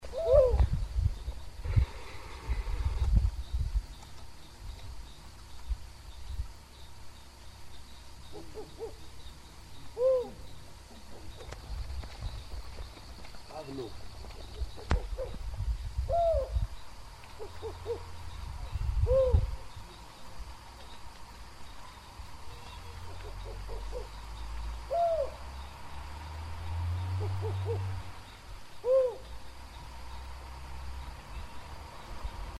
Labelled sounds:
Rufous-banded Owl (Strix albitarsis)
- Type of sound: call
- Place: Abra Patricia, San Martin, Peru
- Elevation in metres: 2500
- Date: 2006-05-31 05:30
- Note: top of the pa